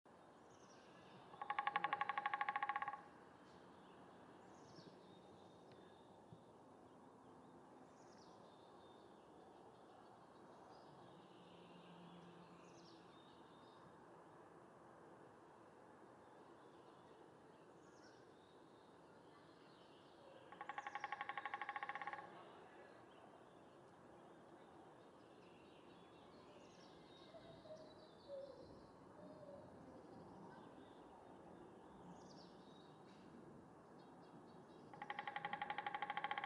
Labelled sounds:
American Three-toed Woodpecker (Picoides dorsalis)
- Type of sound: drumming
- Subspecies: dorsalis
- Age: adult
- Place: Bald Mountain, Uinta Mountains, Summit County, Utah, United States
- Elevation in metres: 3100
- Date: 2018-06-16 09:49
- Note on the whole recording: interval shortened at 1:20, 2:08, and 6:58; several ugly sections where I was moving, trying to see the bird; eventually seen by Rose Ann; different from the one recorded earlier today; best 3:34 to 7:00